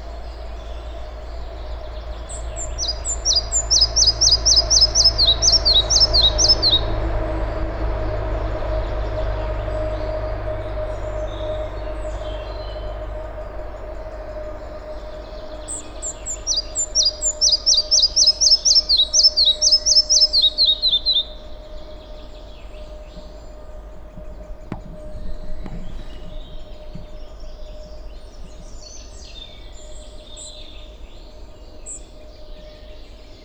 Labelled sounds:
Red-breasted Flycatcher (Ficedula parva)
- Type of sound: song